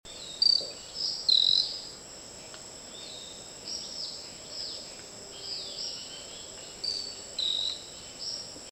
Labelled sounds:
Short-tailed Pygmy Tyrant (Myiornis ecaudatus)
- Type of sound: song
- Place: Bosque de los Carpinteros - San Jorge/Morelia, Caquetá, Colombia
- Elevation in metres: 260
- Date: 2021-12-12 08:00